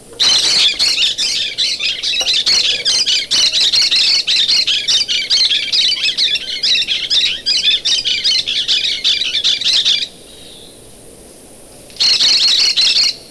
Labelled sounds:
Orange-chinned Parakeet (Brotogeris jugularis)
- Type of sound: song?
- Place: Dominical, Costa Rica
- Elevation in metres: 30
- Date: 1992-03-27
- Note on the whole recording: Small flock, perched in a small tree